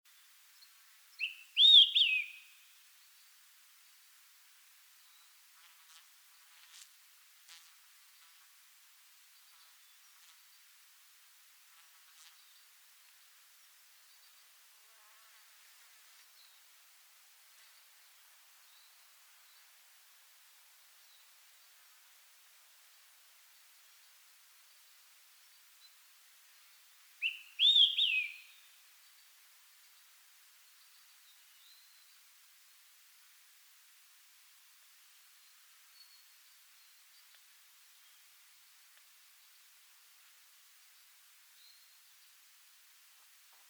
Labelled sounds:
Olive-sided Flycatcher (Contopus cooperi)
- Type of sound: song
- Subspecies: majorinus
- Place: Los Manzanos, Sierra San Pedro Martir, Baja California, Mexico
- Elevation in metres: 1700
- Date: 2001-06-14 16:30
- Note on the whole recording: 2nd of two recordings of this individual; subspecies of Todd, also see Unitt